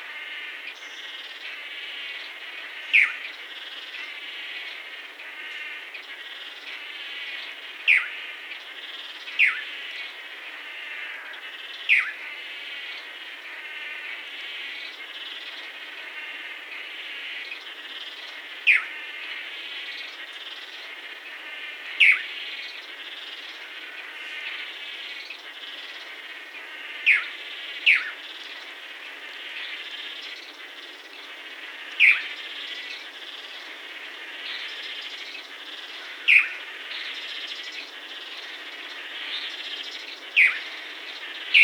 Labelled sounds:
Blue Manakin (Chiroxiphia caudata)
- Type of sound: Lekking display